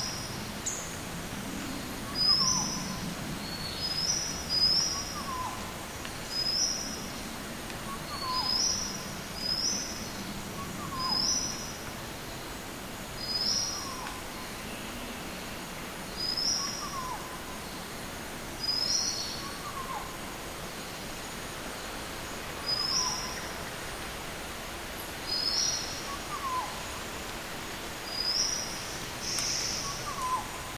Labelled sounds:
Philippine Oriole (Oriolus steerii)
- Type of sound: song